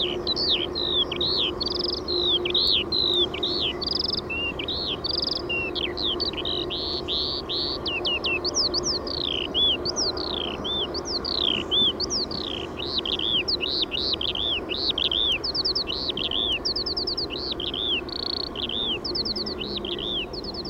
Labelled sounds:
Eurasian Skylark (Alauda arvensis)
- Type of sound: song